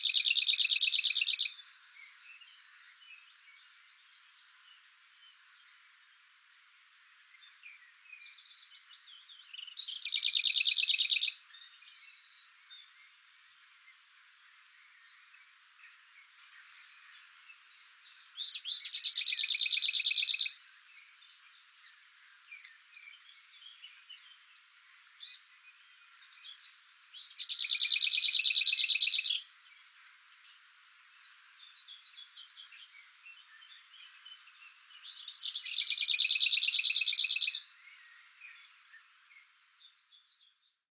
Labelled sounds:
Lesser Whitethroat (Curruca curruca)
- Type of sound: song